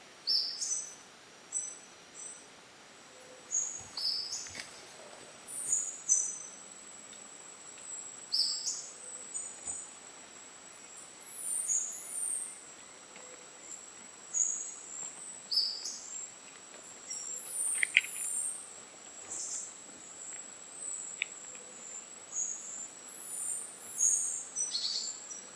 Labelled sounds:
Yellow-olive Flatbill (Tolmomyias sulphurescens)
- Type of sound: call
- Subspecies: mixtus
- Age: adult
- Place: Porto Franco, Maranhão Ecopousada Brasil, Brazil
- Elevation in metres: 280
- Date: 2022-12-01 8:48
- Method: in the hand